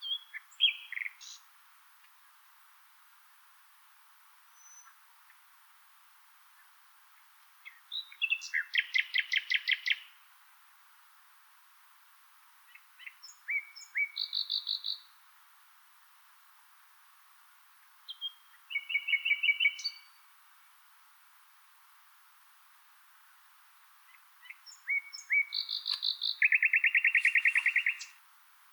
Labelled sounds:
Common Nightingale (Luscinia megarhynchos)
- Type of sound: song